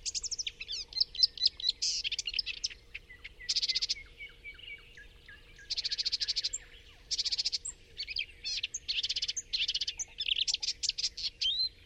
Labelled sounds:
Marsh Warbler (Acrocephalus palustris)
- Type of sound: song